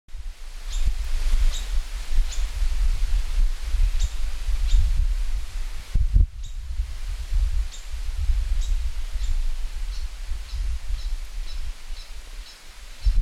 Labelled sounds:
Ochre-bellied Flycatcher (Mionectes oleagineus)
- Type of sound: song
- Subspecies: assimilis
- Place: Fince de Santa Theresa del Mogoton, Nueva Segovia, Nicaragua
- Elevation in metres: 1500
- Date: 2016-06-04 07:00